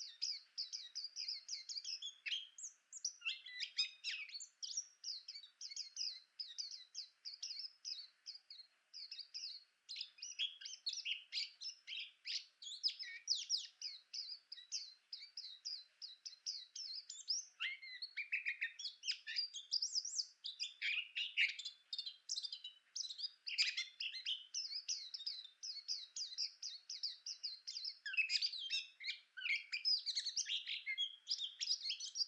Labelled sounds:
Swinhoe's White-eye (Zosterops simplex)